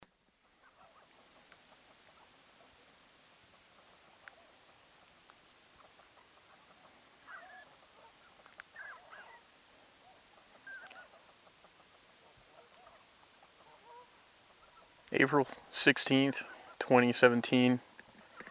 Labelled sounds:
Canvasback (Aythya valisineria)
- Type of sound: song
- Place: Mitten Lake, Blackfeet Res, Pondera County, Montana, United States
- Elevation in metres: 1400
- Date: 2017-04-16 10:11